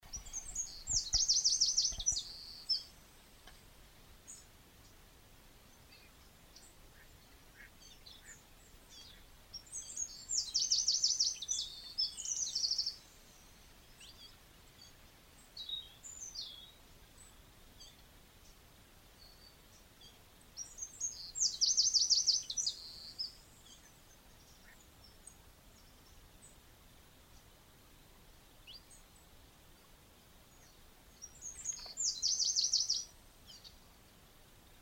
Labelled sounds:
Eurasian Wren (Troglodytes troglodytes)
- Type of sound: song
- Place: Ervedal, Avis, Portalegre, Portugal
- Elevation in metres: 200
- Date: 2015-10-10 09:00